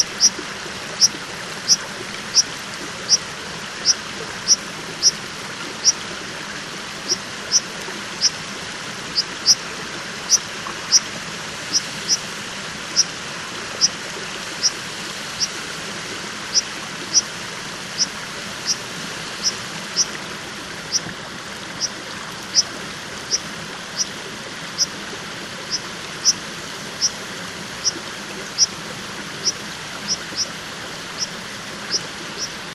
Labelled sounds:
White-throated Dipper (Cinclus cinclus)
- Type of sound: Call